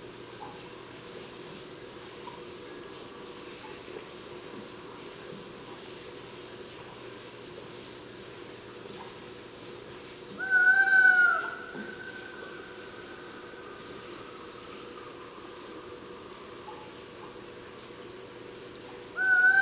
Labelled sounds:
Brown Wood Owl (Strix leptogrammica)
- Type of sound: song